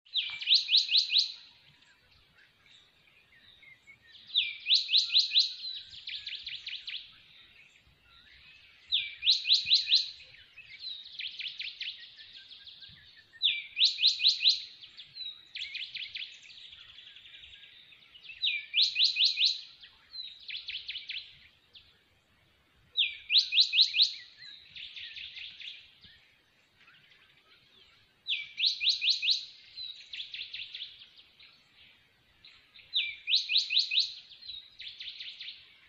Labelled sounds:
Cinnamon Bracken Warbler (Bradypterus cinnamomeus)
- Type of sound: song
- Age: adult
- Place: Loitokitok forest community, Kajiado County, Kenya
- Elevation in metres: 1900
- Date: 2021-12-05 8:53
- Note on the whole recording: responding to each other